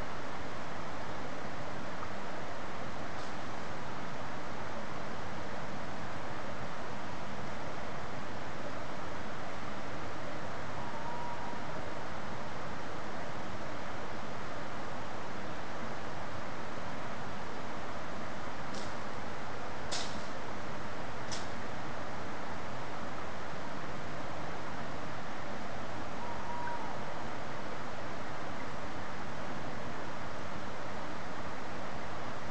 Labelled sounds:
Tawny Owl (Strix aluco)